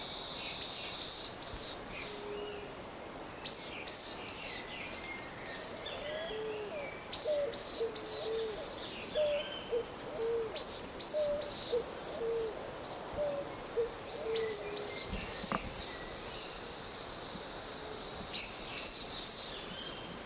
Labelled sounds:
Chestnut-headed Tanager (Thlypopsis pyrrhocoma)
- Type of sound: song
- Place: Campo Mourão, Campo Mourão, State of Paraná, Brazil
- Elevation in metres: 650
- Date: 2014-10-01 17:30